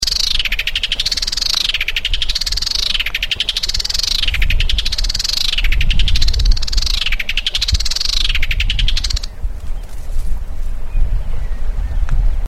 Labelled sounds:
Apolinar's Wren (Cistothorus apolinari)
- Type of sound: song
- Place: Parque Natural Sumapaz, Laguna de Chisaca, Colombia
- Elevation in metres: 3800
- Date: 2011-08-15 08:00